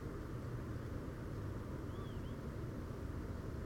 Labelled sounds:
Northern Lapwing (Vanellus vanellus)
- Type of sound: nocturnal flight call
- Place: Saint-Junien, Haute-Vienne, Nouvelle-Aquitaine, France
- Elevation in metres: 220
- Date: 2021-10-24 23:52